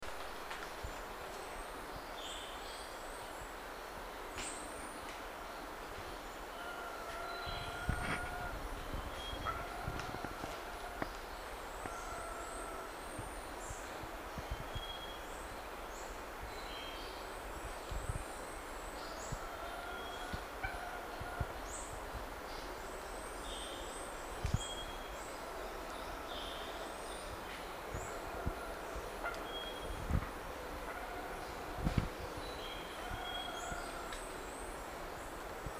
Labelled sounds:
Band-tailed Guan (Penelope argyrotis)
- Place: Parque Nacional Yacambú, Lara, Venezuela
- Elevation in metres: 1700
- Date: 2011-03-13 9:47